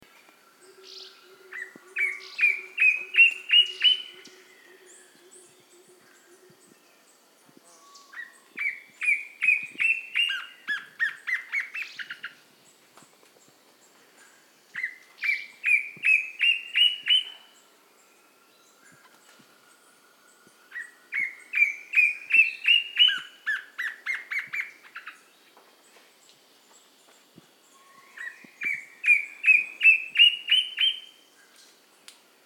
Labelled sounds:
Black Antbird (Cercomacroides serva)
- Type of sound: song
- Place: Ridge about 40-50km from Atalaya by road., Peru
- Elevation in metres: 1100
- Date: 2013-09-26 06:01
- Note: High-pass <200Hz, volume up